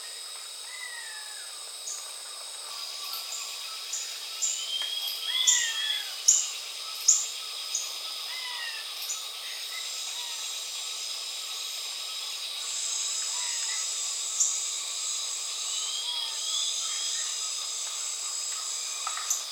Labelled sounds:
Slate-colored Grosbeak (Saltator grossus)
- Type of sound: call
- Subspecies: grossus
- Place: San Jose de Payamino (near San José de Payamino), Cantón de Loreto, Orellana, Ecuador
- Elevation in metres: 340
- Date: 2023-08-31 09:30